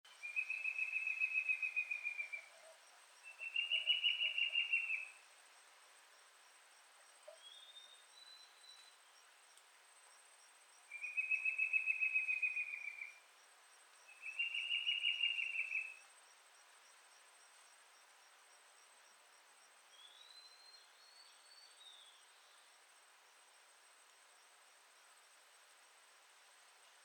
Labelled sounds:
Western Fire-eye (Pyriglena maura)
- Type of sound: song
- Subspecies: hellmayri
- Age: adult
- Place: Sadiri Lodge, Bolivia
- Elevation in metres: 900
- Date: 2023-11-03 16:12
- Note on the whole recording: at least two pairs at army ants; best after 0:43 to 1:25; hellmayri is subspecies attributed to La Paz, but marcapatensis (female is rustier??) is in Puno